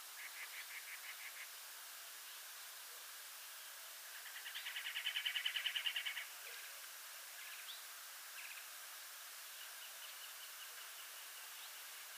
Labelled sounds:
Cactus Wren (Campylorhynchus brunneicapillus)
- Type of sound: song